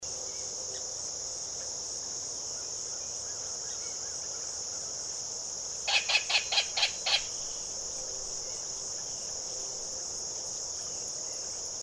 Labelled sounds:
Least Bittern (Ixobrychus exilis)
- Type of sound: call
- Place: Whitemarsh Township (near Fort Washington), Montgomery County, Pennsylvania, United States
- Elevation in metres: 100
- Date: 2019-08-13 05:59